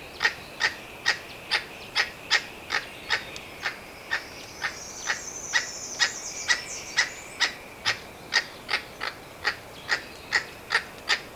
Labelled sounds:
White-throated Toucanet (Aulacorhynchus albivitta)